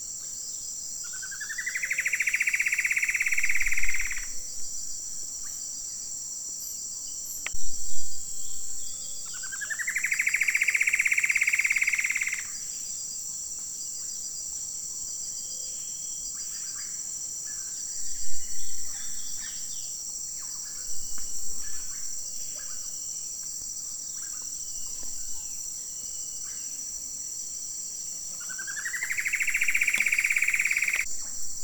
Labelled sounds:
Plumbeous Antbird (Myrmelastes hyperythrus)
- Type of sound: song
- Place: Indiana District, Maynas Province, Loreto, Peru
- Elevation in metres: 90
- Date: 2020-03-19 07:00